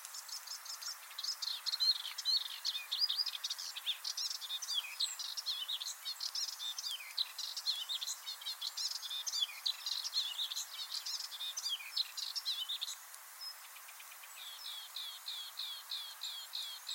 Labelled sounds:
Melodious Warbler (Hippolais polyglotta)
- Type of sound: song
- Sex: male
- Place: Sete Fontes, São Victor (near Braga) Braga, Portugal
- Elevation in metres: 220
- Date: 2022-05-31 10:28